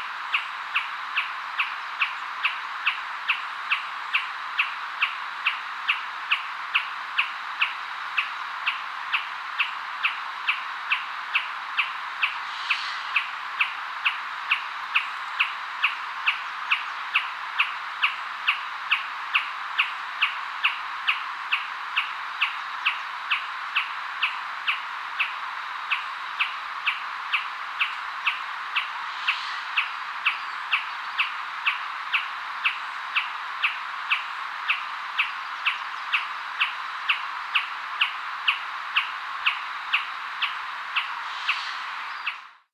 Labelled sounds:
Rufous-vented Tapaculo (Scytalopus femoralis)
- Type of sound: song